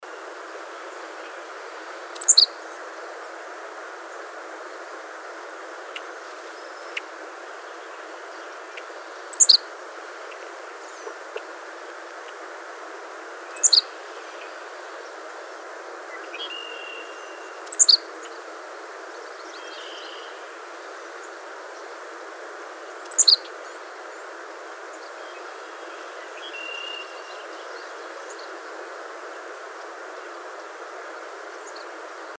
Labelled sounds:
Henslow's Sparrow (Centronyx henslowii)
- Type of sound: song
- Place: Morton Arboretum, DuPage County, Illinois, United States
- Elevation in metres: 220
- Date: 2016-04-23 10:25
- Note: Same bird as XC313474. Perched low in some grasses approximately 60 - 70 feet away